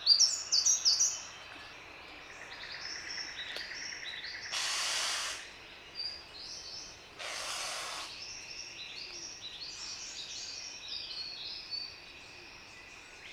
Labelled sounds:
Lewin's Honeyeater (Meliphaga lewinii)
- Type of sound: song